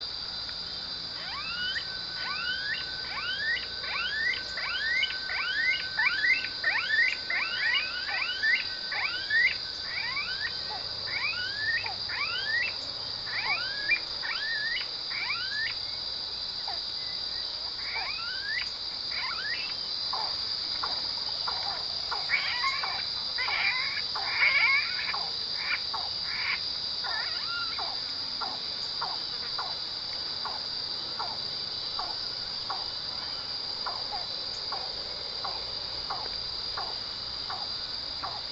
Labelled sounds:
Smooth-billed Ani (Crotophaga ani)
- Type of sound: call, song
- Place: Bolívar, Barinas, Venezuela
- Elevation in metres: 800
- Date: 2011-03-01 12:00